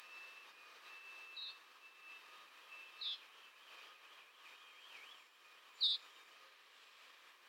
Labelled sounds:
Common Reed Bunting (Emberiza schoeniclus)
- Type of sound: flight call
- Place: Plaça Vila VNG - Catalunya, Spain
- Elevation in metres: 20
- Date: 2021-11-16 07:36